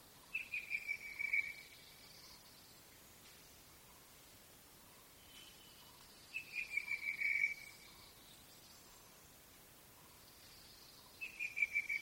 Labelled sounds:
Rusty-breasted Wren-Babbler (Gypsophila rufipectus)
- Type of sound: call, song
- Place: Mount Kerinci, West Sumatra, Sumatra, Indonesia
- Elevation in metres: 2100
- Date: 2015-02-27 10:00